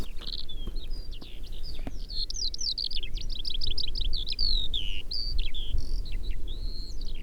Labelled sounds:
Eurasian Skylark (Alauda arvensis)
- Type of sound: song
- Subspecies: arvensis
- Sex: male
- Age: adult
- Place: Ryedale District (near Helperthorpe), North Yorkshire, England, United Kingdom
- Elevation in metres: 80
- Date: 2022-06-09 07:44